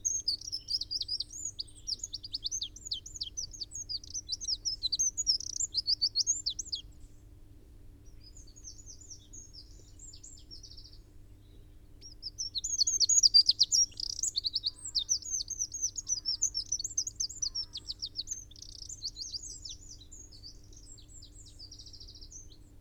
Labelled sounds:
Eurasian Wren (Troglodytes troglodytes)